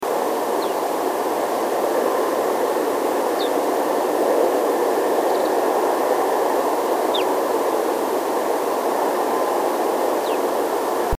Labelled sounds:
Lapland Longspur (Calcarius lapponicus)
- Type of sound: call
- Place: Trektelpost Haarzuilens, Netherlands
- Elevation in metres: 0
- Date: 2010-09-25
- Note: Traffic noise has been filtered